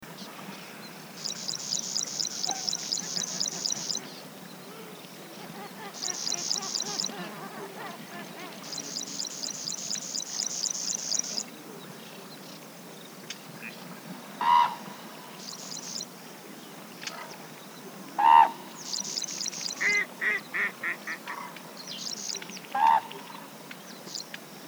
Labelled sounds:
Graceful Prinia (Prinia gracilis)
- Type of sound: call, song
- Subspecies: lepida
- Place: West of Chhari Lake, Kutch, Gujarat (1), India
- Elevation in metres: 180
- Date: 2013-01-30 16:30